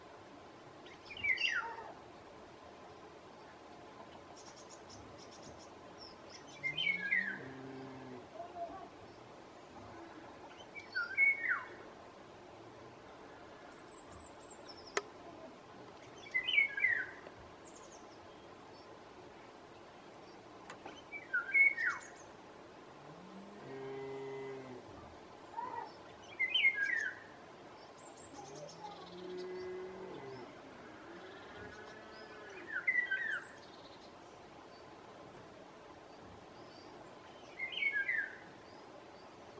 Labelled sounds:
Eurasian Golden Oriole (Oriolus oriolus)
- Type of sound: call, song
- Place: Artavan, Armenia
- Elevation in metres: 1860
- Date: 2019-08-04 06:30